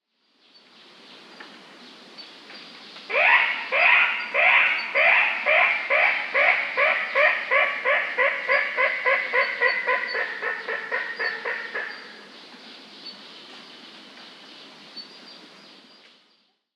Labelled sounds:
Red-necked Crake (Rallina tricolor)
- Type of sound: song
- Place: Wallaman Falls Rd, Girringun National Park, Queensland, Australia
- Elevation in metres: 600
- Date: 2018-09-07 04:30